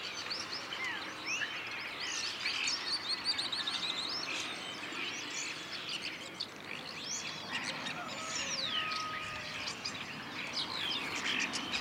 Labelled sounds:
Spotless Starling (Sturnus unicolor)
- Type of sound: call